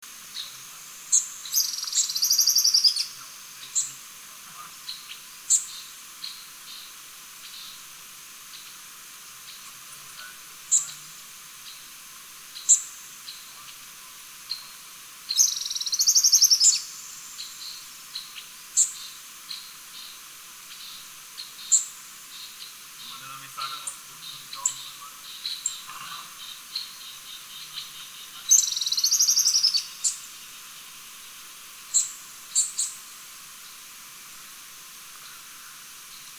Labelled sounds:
Southern Bristle Tyrant (Pogonotriccus eximius)
- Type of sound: song
- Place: São João do Triunfo, Paraná, Brazil
- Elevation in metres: 800
- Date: 2016-03-17 07:30